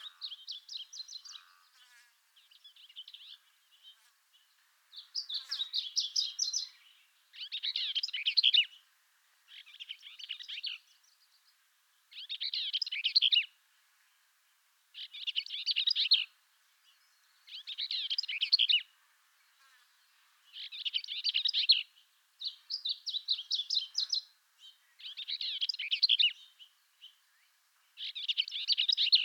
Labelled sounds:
Varied Bunting (Passerina versicolor)
- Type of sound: subsong